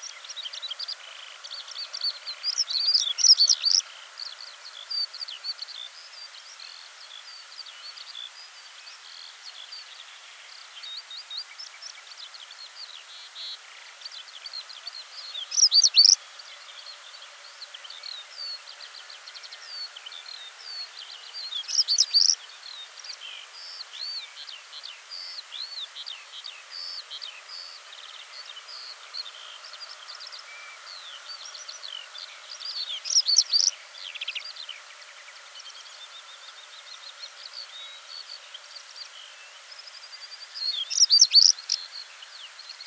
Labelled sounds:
European Stonechat (Saxicola rubicola)
- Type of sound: song